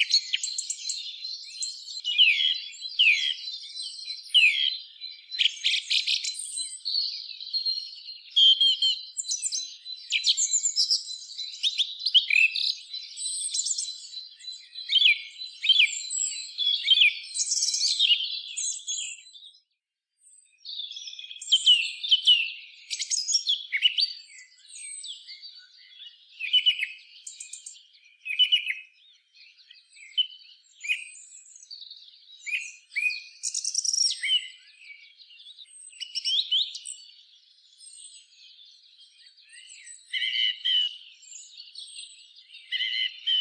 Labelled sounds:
Song Thrush (Turdus philomelos)
- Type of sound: song